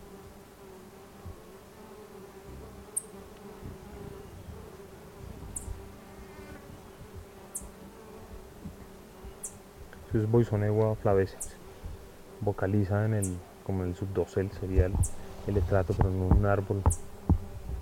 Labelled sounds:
Buff-tailed Coronet (Boissonneaua flavescens)
- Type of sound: call